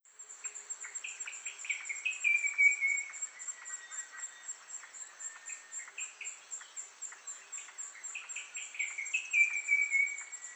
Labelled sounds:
Puvel's Illadopsis (Illadopsis puveli)
- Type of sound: song
- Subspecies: puveli
- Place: Forêt de Boukitingo, Oussouye, Casamance, Senegal
- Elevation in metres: 30
- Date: 2019-07-04 07:30
- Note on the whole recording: Possibly same bird as XC485252